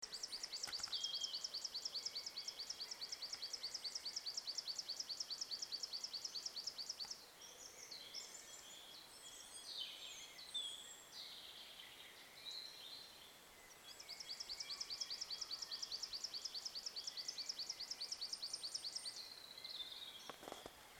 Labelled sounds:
Coal Tit (Periparus ater)
- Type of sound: song
- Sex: male
- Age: adult
- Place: Forest, Poland
- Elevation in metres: 128
- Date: 0203-04-09 16:00
- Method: in the hand
- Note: It was in the forest near a swamp, the weather was warm and sunny